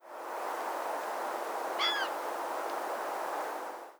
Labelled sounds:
Common Gull (Larus canus)
- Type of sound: nocturnal flight call
- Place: Tartu, Tartu City, Tartu maakond, Estonia
- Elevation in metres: 70
- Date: 2021-09-16 22:00